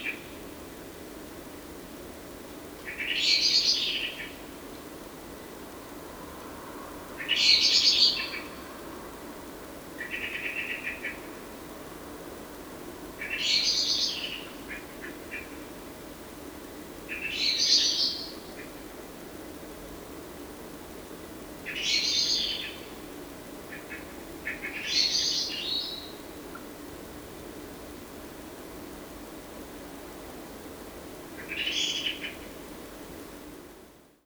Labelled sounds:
Common Blackbird (Turdus merula)